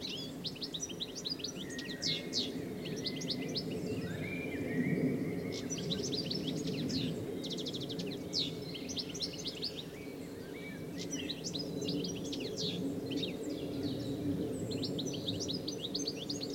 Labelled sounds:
European Goldfinch (Carduelis carduelis)
- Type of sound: song